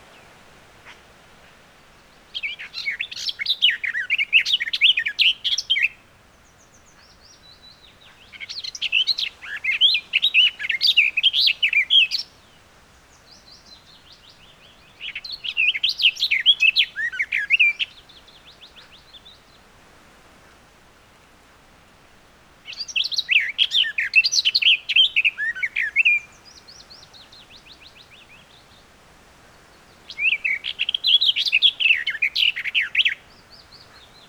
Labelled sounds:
Garden Warbler (Sylvia borin)